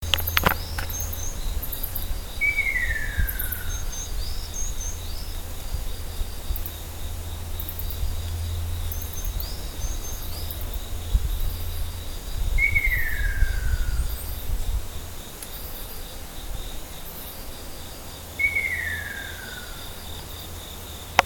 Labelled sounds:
Ruddy Kingfisher (Halcyon coromanda)
- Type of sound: song
- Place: Yanbaru Area Okinawa, Japan
- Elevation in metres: 150
- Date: 2013-06-05 09:30